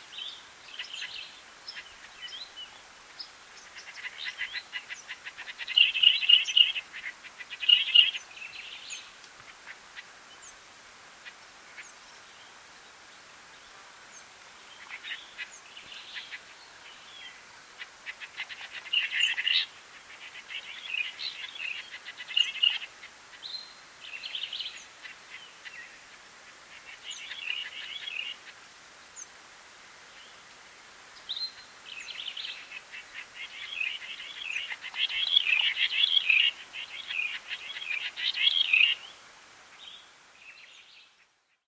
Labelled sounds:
Cape Batis (Batis capensis)